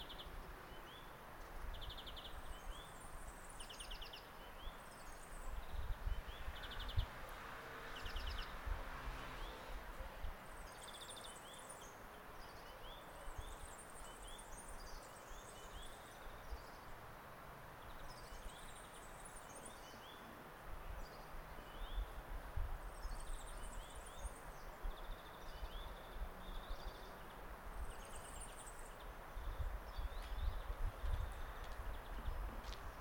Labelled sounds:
European Greenfinch (Chloris chloris)
- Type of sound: song
- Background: Serin (Serinus serinus)
- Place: Parc del Laberint d'Horta, Barcelona, Catalunya, Spain
- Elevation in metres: 160
- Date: 2017-02-17 16:30
- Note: The recording has been filtered to remove background noise. Recording done in a suburban city park